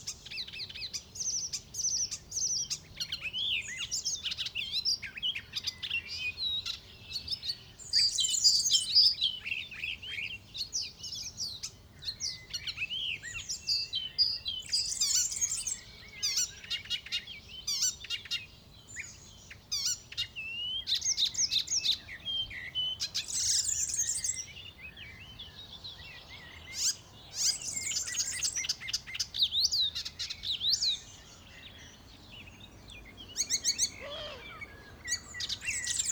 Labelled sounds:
Icterine Warbler (Hippolais icterina)
- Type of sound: song